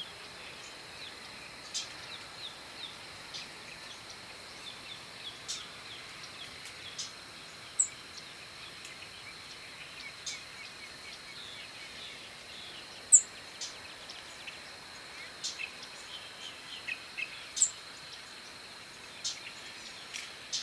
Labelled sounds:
Western Spindalis (Spindalis zena)